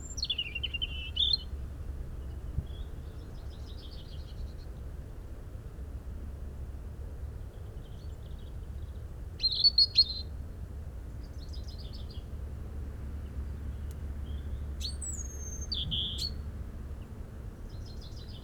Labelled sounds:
European Robin (Erithacus rubecula)